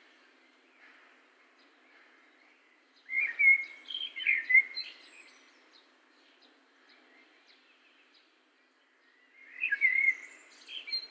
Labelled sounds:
Common Blackbird (Turdus merula)